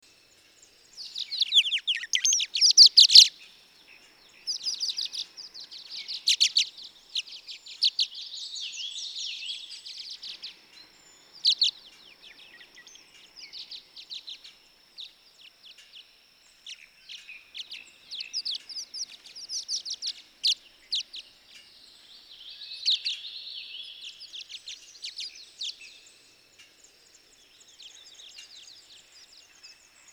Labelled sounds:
Bahama Swallow (Tachycineta cyaneoviridis)
- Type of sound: call, song
- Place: Great Abaco Highway near Crossing Rocks, South Abaco, Bahamas
- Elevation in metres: 10
- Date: 2016-05-19 07:15
- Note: song (?) and calls from a small flock of birds both perched and in flight on power lines along the highway through tall pine forest